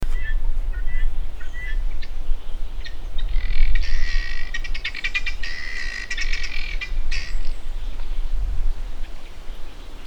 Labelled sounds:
Helmeted Guineafowl (Numida meleagris)
- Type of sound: call
- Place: Montagne des Français, Madagascar
- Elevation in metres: 320
- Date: 2021-05-08 10:10